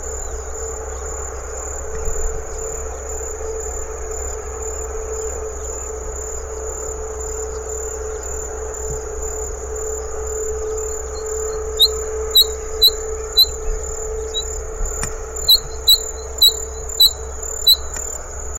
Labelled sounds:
Dwarf Tinamou (Taoniscus nanus)
- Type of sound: call